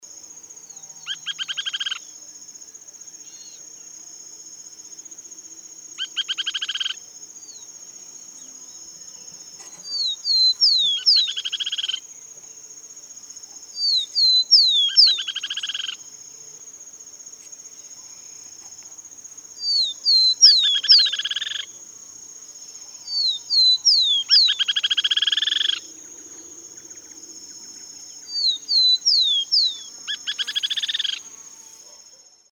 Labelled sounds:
Rufous-collared Sparrow (Zonotrichia capensis)
- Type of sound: song
- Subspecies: matutina
- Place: Passo do Lontra, Pantanal de Miranda, MS, Brazil
- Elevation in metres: 90
- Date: 2000-01-15 06:35
- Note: Fazenda Santa Clara. Cerrado grassland with scattered bushes